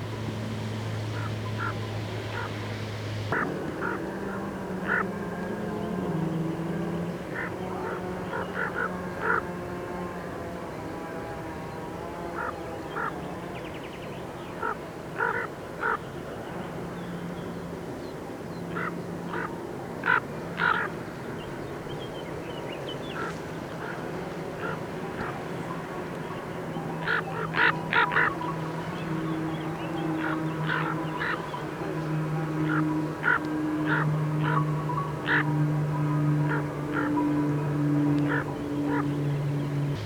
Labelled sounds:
Northern Raven (Corvus corax)